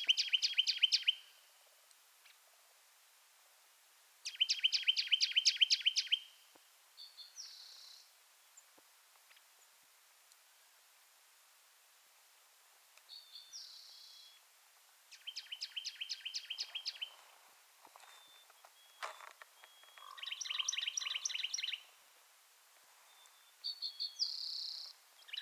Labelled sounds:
Juniper Titmouse (Baeolophus ridgwayi)